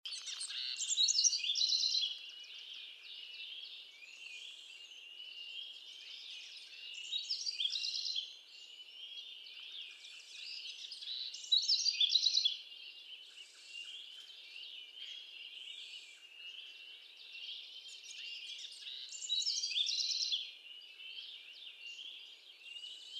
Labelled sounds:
House Wren (Troglodytes aedon)
- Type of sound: song
- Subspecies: cahooni
- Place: Mesa El Campanero, Yécora, Sonora, Mexico
- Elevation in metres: 2100
- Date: 2018-05-17 05:14
- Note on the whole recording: different individual (no 2) from the one just recorded; interval shortened at 1:40